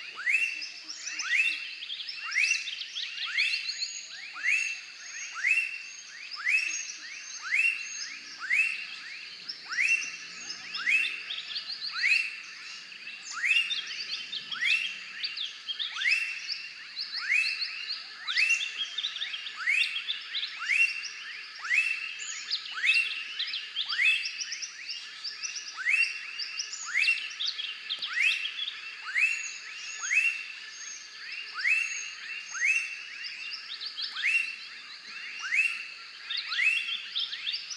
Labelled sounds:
Blue-faced Honeyeater (Entomyzon cyanotis)
- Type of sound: song